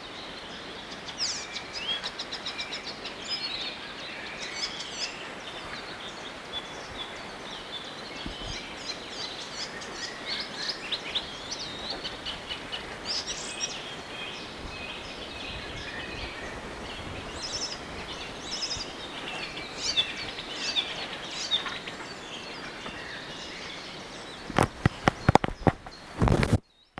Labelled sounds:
Icterine Warbler (Hippolais icterina)
- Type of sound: song